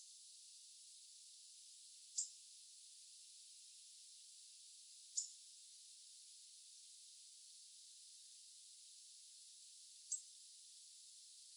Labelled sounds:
Hawfinch (Coccothraustes coccothraustes)
- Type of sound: call